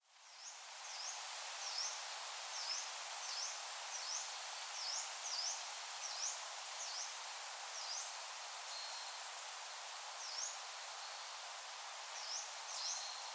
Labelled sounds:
Yellow-browed Warbler (Phylloscopus inornatus)
- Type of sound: call
- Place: Utö, Stockholms län, Sweden
- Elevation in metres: 30
- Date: 2020-10-10 10:00
- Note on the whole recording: Record recording